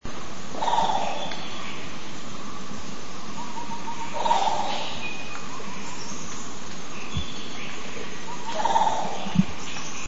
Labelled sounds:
Coral-billed Ground Cuckoo (Carpococcyx renauldi)
- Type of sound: call
- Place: Khao Yai National Park, Nakhon Ratchasima, Thailand